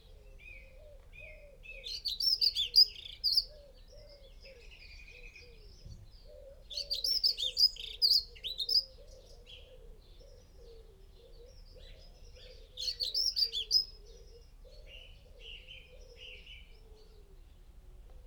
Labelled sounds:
Dunnock (Prunella modularis)
- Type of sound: song